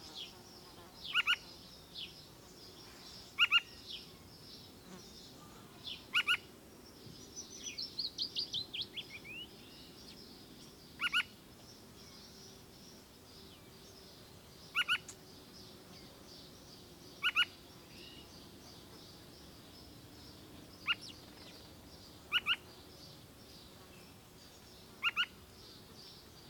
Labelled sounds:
Eurasian Golden Oriole (Oriolus oriolus)